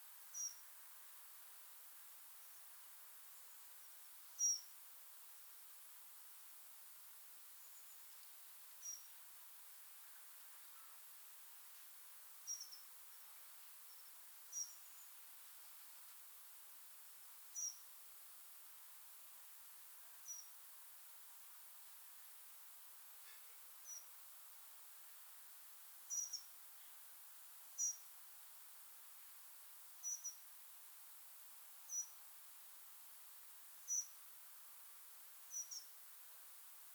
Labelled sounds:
Dunnock (Prunella modularis)
- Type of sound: call